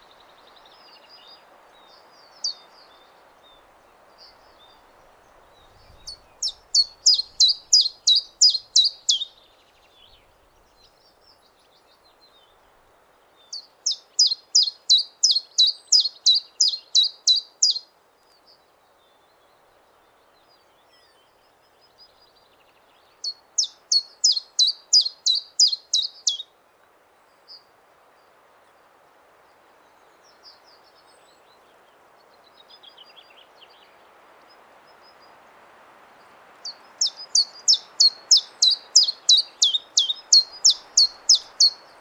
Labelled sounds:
Common Chiffchaff (Phylloscopus collybita)
- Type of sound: song